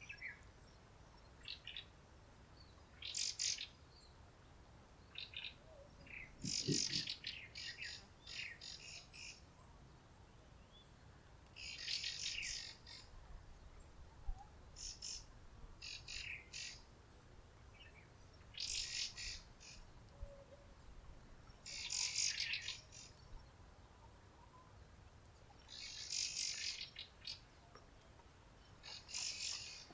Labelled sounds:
Yemen Thrush (Turdus menachensis)
- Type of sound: call